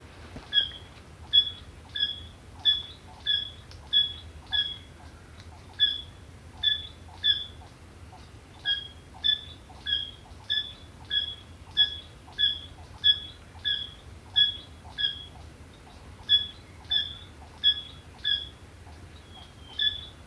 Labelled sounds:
Chestnut Wattle-eye (Platysteira castanea)
- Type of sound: call
- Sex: female, male
- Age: adult
- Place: Minziro, Missenyi, Kagera Region, Tanzania
- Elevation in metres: 1200
- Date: 2021-07-30 16:30
- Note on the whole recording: The birds was singing at the well growth canopy